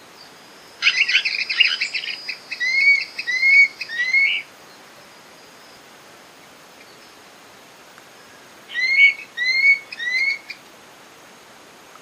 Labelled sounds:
Planalto Tyrannulet (Phyllomyias fasciatus)
- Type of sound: call, song
- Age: adult
- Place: Silvânia, Goiás, Floresta Nacional de Silvânia., Brazil
- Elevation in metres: 950
- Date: 2022-03-11 8:32